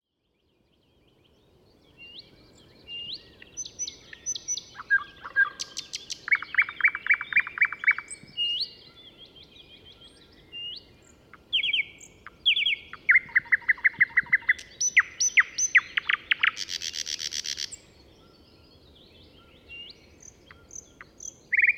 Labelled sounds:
Thrush Nightingale (Luscinia luscinia)
- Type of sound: song
- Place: Kärret, Ågesta, Sweden
- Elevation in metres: 30
- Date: 2023-05-14 07:00